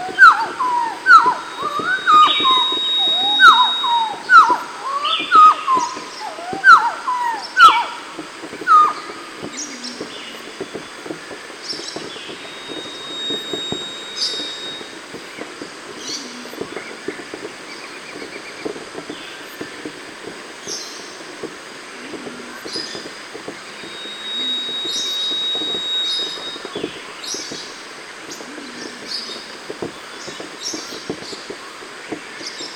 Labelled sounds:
Glossy-mantled Manucode (Manucodia ater)
- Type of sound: song